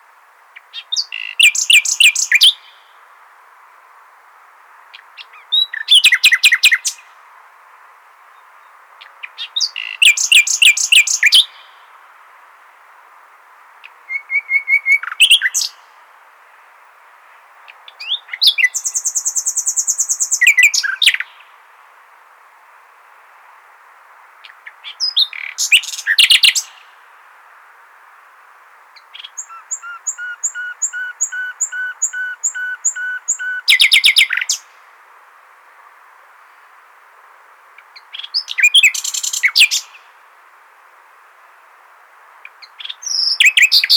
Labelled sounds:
Common Nightingale (Luscinia megarhynchos)
- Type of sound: song
- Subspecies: megarhynchos
- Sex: male
- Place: Brandenburg (near Erkner), Brandenburg, Germany
- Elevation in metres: 30
- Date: 2017-05-28 00:00
- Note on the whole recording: over 10 min long recording of a single male singing at night, lots of different motives, recorded from c. 5 m distance